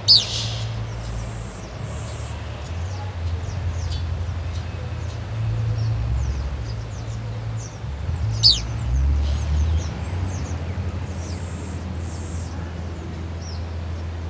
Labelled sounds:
Coopmans's Elaenia (Elaenia brachyptera)
- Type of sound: call